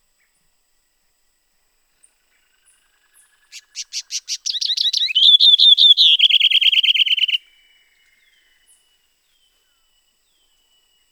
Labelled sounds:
White-naped Seedeater (Sporophila fringilloides)
- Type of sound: song